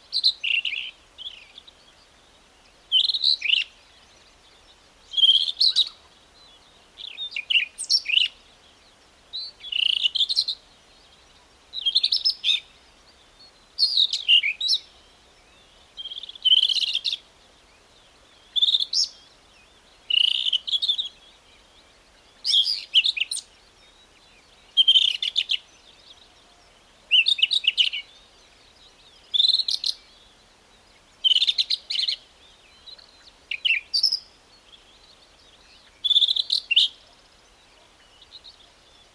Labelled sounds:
Rufous-tailed Scrub Robin (Cercotrichas galactotes)
- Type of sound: song